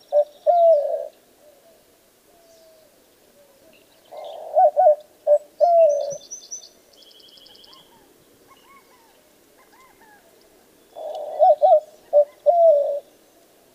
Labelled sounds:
White-winged Dove (Zenaida asiatica)
- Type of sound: song